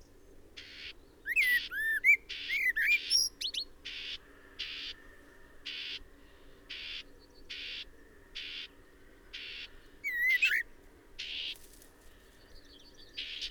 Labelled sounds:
Common Blackbird (Turdus merula)